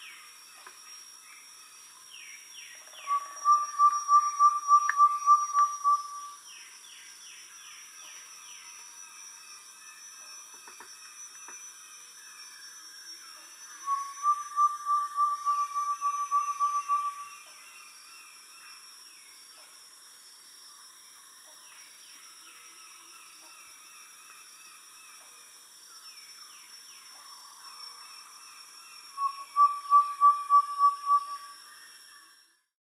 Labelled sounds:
Black-throated Babbler (Stachyris nigricollis)